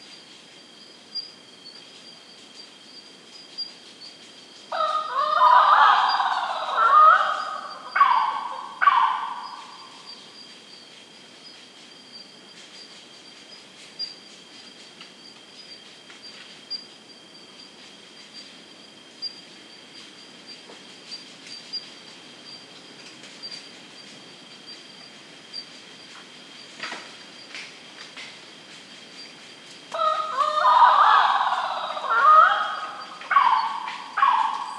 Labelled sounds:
Orange-footed Scrubfowl (Megapodius reinwardt)
- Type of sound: song